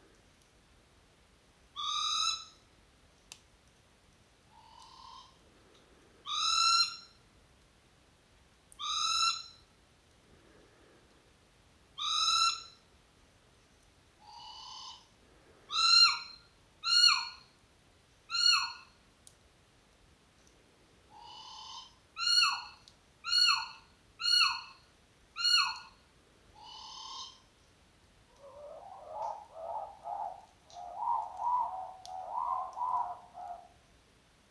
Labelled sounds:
Morepork (Ninox novaeseelandiae)
- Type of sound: call